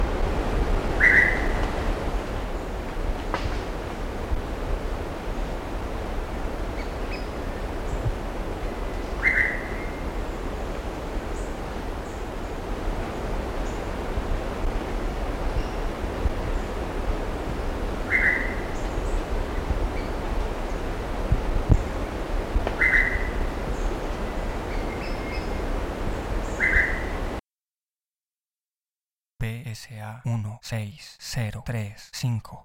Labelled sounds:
Schwartz's Antthrush (Chamaeza turdina)
- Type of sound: call
- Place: Zona Amortiguación PNN Cueva de los Guacharos, La Argentina, San Agustín, Huila, Colombia
- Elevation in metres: 2120
- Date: 2005-08-11